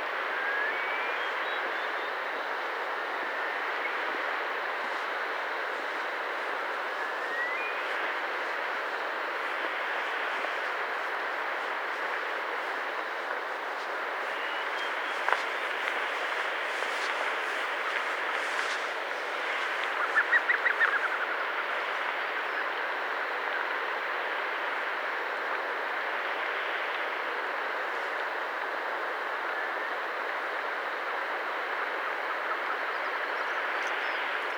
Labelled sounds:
Caucasian Snowcock (Tetraogallus caucasicus)